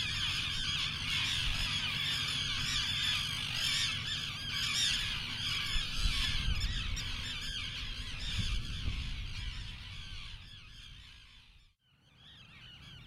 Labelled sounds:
White-cheeked Tern (Sterna repressa)